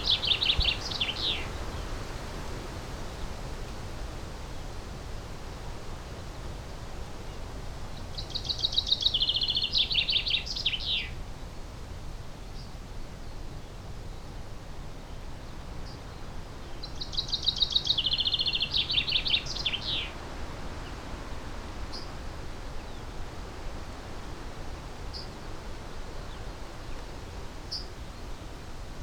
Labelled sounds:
Common Chaffinch (Fringilla coelebs)
- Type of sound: song